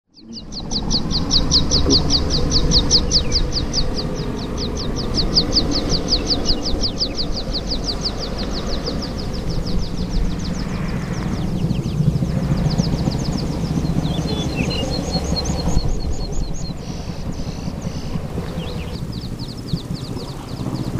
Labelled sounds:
Water Pipit (Anthus spinoletta)
- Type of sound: song
- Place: Breno, Provincia di Brescia, Lombardia, Italy
- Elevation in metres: 1900
- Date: 2017-06-16 13:50